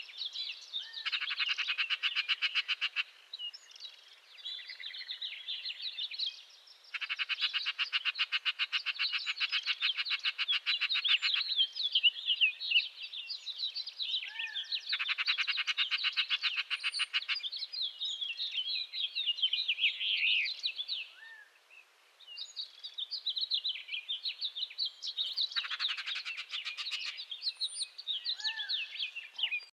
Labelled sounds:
Bullock's Oriole (Icterus bullockii)